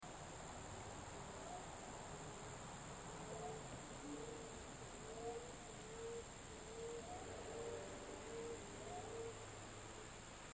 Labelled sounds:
Pacific Emerald Dove (Chalcophaps longirostris)
- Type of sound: call
- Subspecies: rogersi
- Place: Upper Duroby, Tweed Shire Council, New South Wales, Australia
- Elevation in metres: 140
- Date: 2016-12-24 14:30